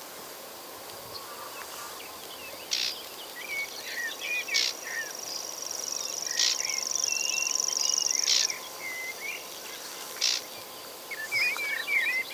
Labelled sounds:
Common Grasshopper Warbler (Locustella naevia)
- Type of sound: song